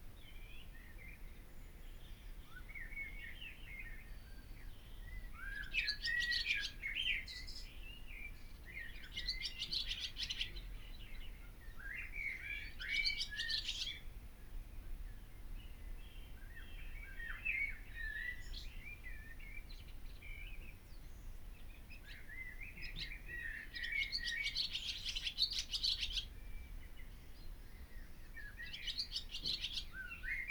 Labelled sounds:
Barn Swallow (Hirundo rustica)
- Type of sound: song